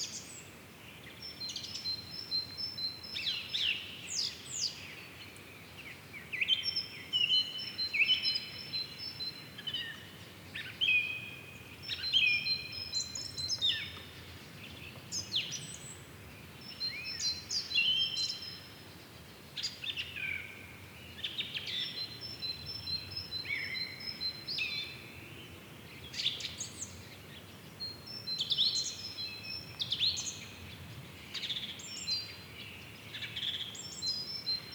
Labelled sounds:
Song Thrush (Turdus philomelos)
- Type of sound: song